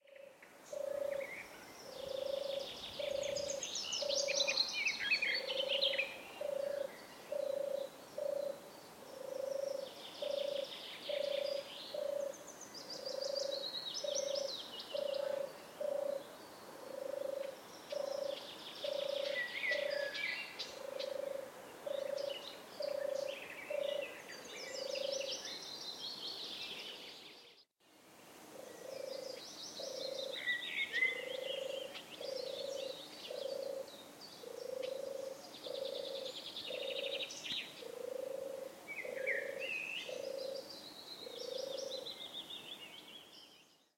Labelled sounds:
European Turtle Dove (Streptopelia turtur)
- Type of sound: song
- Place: Deelen, Ede, Gelderland, Netherlands
- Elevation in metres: 80
- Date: 2013-05-18 10:00